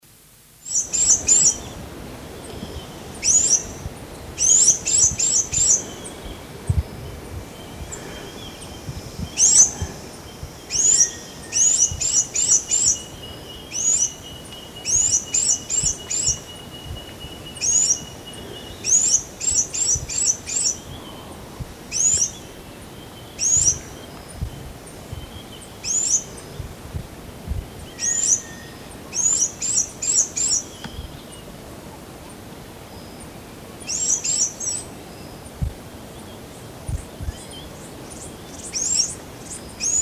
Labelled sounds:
Blue-winged Mountain Tanager (Anisognathus somptuosus)
- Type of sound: call
- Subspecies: cyanopterus
- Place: Carchi: Chilma, Ecuador
- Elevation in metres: 2290
- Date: 2002-03-09 18:15